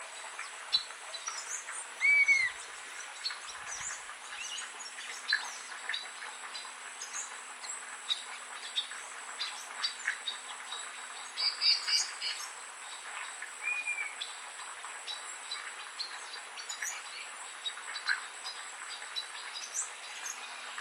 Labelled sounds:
Yellow-crowned Tyrannulet (Tyrannulus elatus)
- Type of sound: song
- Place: Roura, Beauséjour, French Guiana
- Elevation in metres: 110
- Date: 2018-06-08 11:00